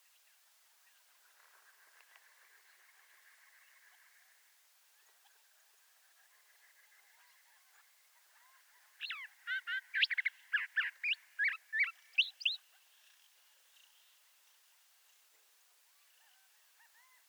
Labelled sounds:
Curve-billed Thrasher (Toxostoma curvirostre)